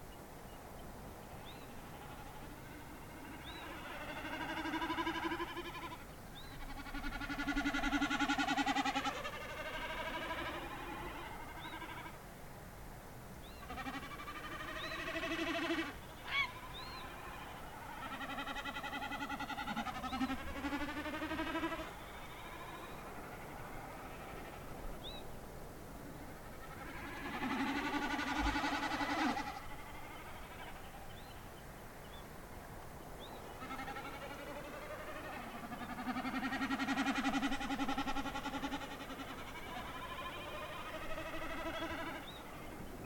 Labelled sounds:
Common Snipe (Gallinago gallinago)